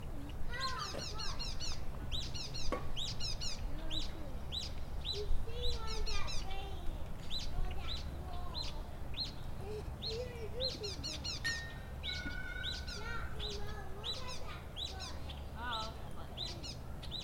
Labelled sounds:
Brown-headed Nuthatch (Sitta pusilla)
- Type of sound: song, skew-doo
- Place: Prime Hook, DE, United States
- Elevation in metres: 0
- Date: 2021-04-06 09:00